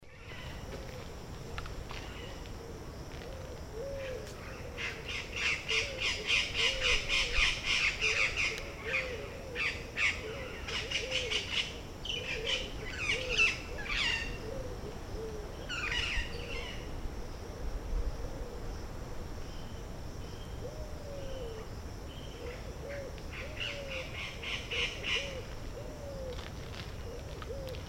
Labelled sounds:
Yucatan Amazon (Amazona xantholora)
- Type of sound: call
- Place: Mangroves east of Milton Bight, José Santos Guardiola, Bay Islands (Roatán), Honduras
- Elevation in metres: 2
- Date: 2014-06-10 17:30
- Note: Birds were calling perched and in flight. I believe there were a total of 6 birds although I never saw more than four at once. I obtained photographs (posted to Facebook, and will post on eBird as soon as possible). As far as I can tell, there are no published records of this species at Roatán since the first and only specimen was collected in 1947. It has been reported as extirpated